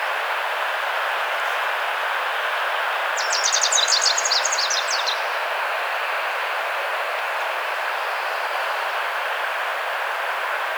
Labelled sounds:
Rufous-crowned Sparrow (Aimophila ruficeps)
- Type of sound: song
- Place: Foresthill, Placer County, California, United States
- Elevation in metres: 220
- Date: 2022-04-06 10:00